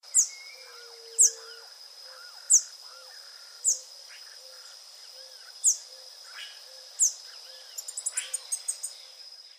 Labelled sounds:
Yellow-backed Tanager (Hemithraupis flavicollis)
- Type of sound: call, flight call
- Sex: male
- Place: Reserva Ecológica de Guapi Açu (REGUA), RJ, Brazil
- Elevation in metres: 30
- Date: 2015-11-01 08:15
- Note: flight call at end of recording